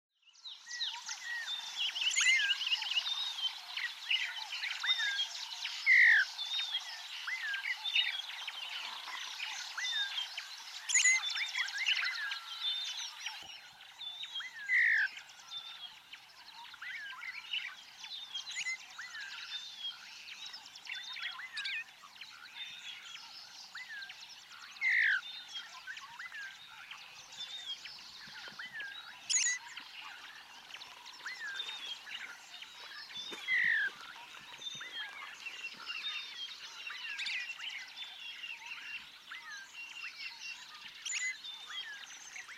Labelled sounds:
Bare-eyed Thrush (Turdus tephronotus)